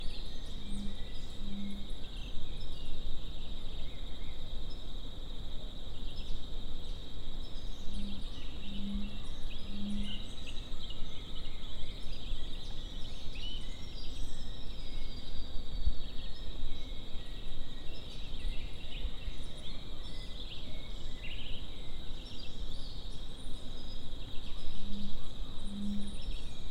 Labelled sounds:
Red-ruffed Fruitcrow (Pyroderus scutatus)
- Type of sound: song
- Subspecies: scutatus
- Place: Brejal, Bananal, São Paulo, Brazil
- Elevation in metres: 1200
- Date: 2019-10-30 06:20